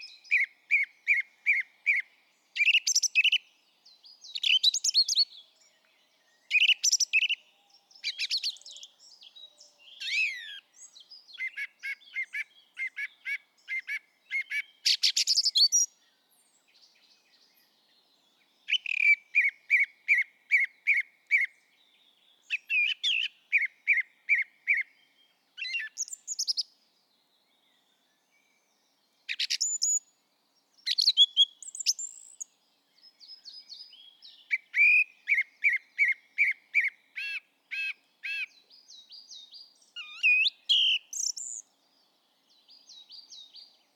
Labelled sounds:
Song Thrush (Turdus philomelos)
- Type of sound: song